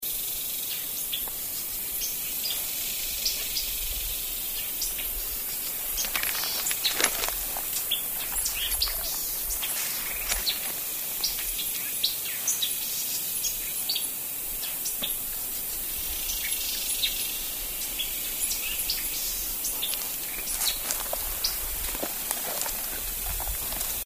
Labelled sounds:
White-eyed Vireo (Vireo griseus)
- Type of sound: call
- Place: Sherman, Grayson County, Texas, United States
- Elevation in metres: 190
- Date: 2015-07-28 14:48